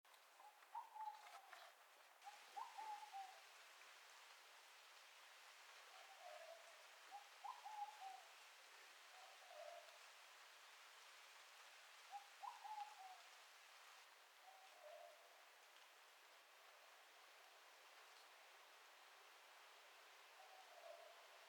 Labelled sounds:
Ruddy Pigeon (Patagioenas subvinacea)
- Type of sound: song
- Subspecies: ogilviegranti
- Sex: male
- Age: adult
- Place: Sadiri Lodge, Bolivia
- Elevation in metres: 900
- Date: 2023-11-07 14:01
- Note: not seen; followed by faint Plumbeous calls, which is more numerous at this elevation